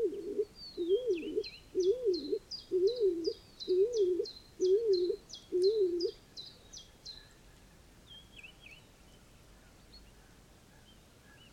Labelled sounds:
Stock Dove (Columba oenas)
- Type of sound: song